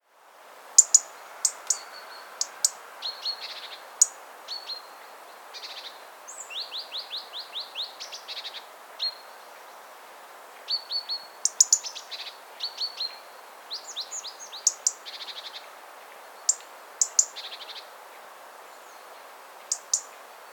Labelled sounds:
European Robin (Erithacus rubecula)
- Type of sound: call, flight call
- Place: Uutela, Helsinki, Uusimaa, Finland
- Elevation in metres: 0
- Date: 2020-10-23 11:30